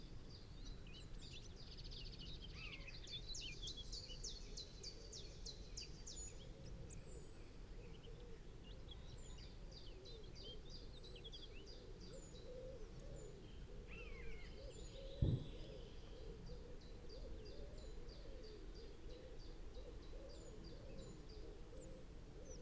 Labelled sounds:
Common Buzzard (Buteo buteo)
- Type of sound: call, flight call
- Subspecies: buteo
- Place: Ryedale District (near West Lutton), North Yorkshire, England, United Kingdom
- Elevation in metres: 100
- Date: 2022-04-18 08:24